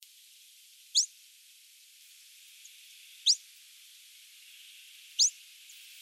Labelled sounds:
White-winged Diuca Finch (Diuca speculifera)
- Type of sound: call
- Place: Lago Chungara, PN Lauca, XV Region, Chile
- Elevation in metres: 4600
- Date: 2015-04-29 10:00